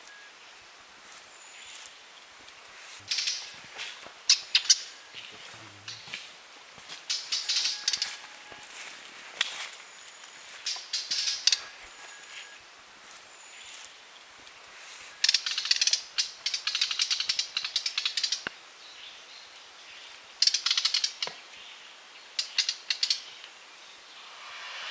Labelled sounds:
Malagasy Brush Warbler (Nesillas typica)
- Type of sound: call
- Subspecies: typica
- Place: Toamasina Province; Andasibe-Mantadia National Park, Mantadia, Madagascar
- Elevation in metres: 950
- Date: 2018-05-12 10:00
- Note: Two individuals calling in nearby bushes, about 8 meters away